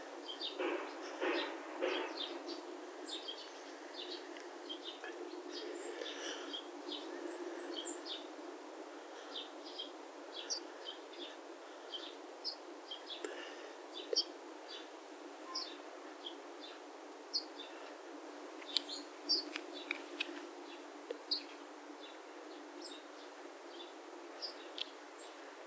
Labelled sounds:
Yellowhammer (Emberiza citrinella)
- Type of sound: call
- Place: Bobingen / Schwettinger -in Bayern, Germany
- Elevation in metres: 516
- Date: 2018-09-26